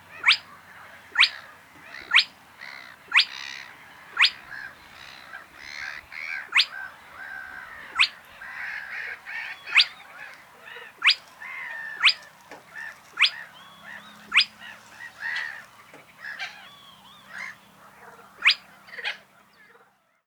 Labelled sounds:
Spotted Crake (Porzana porzana)
- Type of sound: song